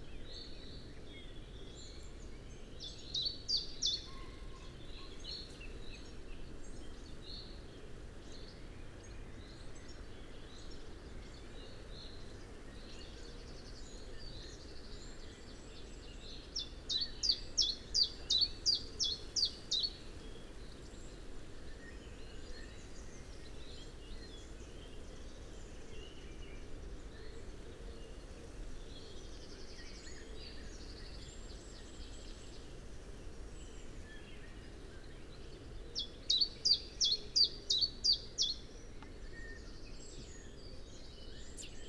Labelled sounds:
Common Chiffchaff (Phylloscopus collybita)
- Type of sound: song